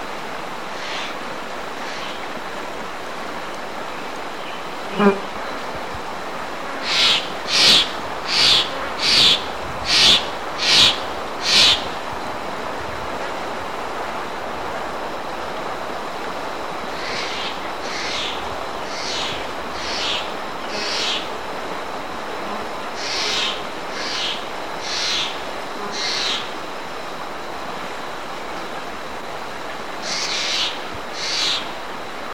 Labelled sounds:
Steller's Jay (Cyanocitta stelleri)
- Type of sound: call